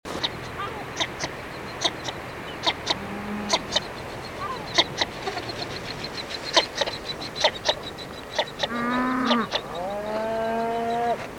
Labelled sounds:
Northern Shoveler (Spatula clypeata)
- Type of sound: alarm call, call, flight call
- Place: Diùranais, Cataibh, Na Gàidhealtachd, Scotland, United Kingdom
- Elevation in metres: 30
- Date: 2021-05-16 19:44